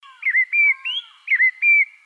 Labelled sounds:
White-edged Oriole (Icterus graceannae)
- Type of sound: song
- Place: Loja: Reserva Jorupe ca. 4 km E Macará, Ecuador
- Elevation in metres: 600
- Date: 2015-07-12 09:00